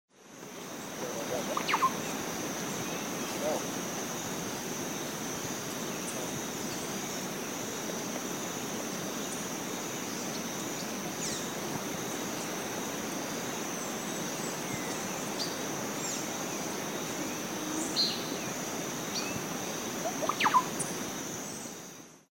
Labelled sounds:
Russet-backed Oropendola (Psarocolius angustifrons)
- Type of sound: song
- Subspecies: alfredi
- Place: Palanda Valladolid Road, Zamora Chinchipe, Ecuador
- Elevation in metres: 1400
- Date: 2016-02-22 09:00